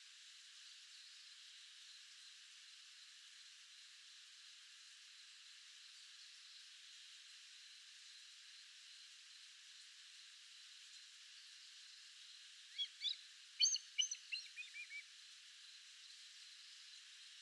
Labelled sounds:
Common Black Hawk (Buteogallus anthracinus)
- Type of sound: call